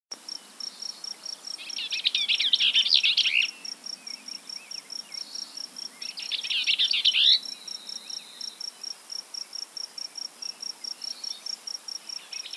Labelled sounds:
Bell's Vireo (Vireo bellii)
- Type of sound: song
- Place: Midewin Tallgrass Prairie, Will County, Illinois, United States
- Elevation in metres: 190
- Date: 2016-06-18 08:46
- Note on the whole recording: At around 0:10 there is a twenty second gap that is filled by a background Bell's Vireo. The foreground individual picks up again at 0:31